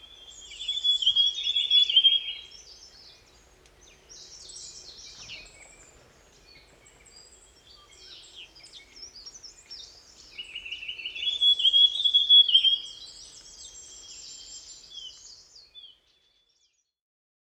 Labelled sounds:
Rufous Sibia (Heterophasia capistrata)
- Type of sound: song